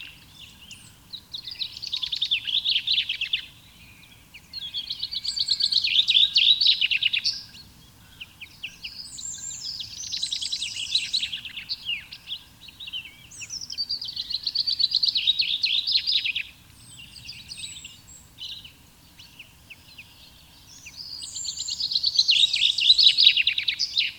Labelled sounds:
Common Chaffinch (Fringilla coelebs)
- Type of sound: song